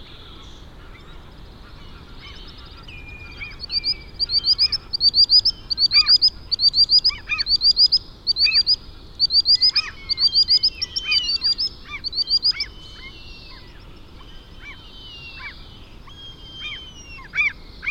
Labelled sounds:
Common Sandpiper (Actitis hypoleucos)